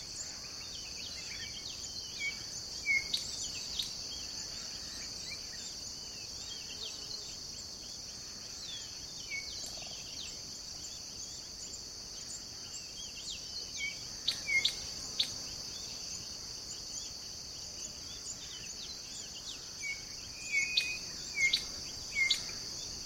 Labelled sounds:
Chinspot Batis (Batis molitor)
- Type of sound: song
- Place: Lusaka East Forest Reserve, Zambia
- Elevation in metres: 1300
- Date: 2014-12-24 08:30